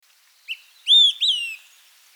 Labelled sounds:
Olive-sided Flycatcher (Contopus cooperi)
- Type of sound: song
- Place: Walker Ranch, Boulder County, Colorado, United States
- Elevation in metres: 2200
- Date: 2014-06-21 06:09
- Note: An Olive-sided Flycatcher singing from the top of a tall pine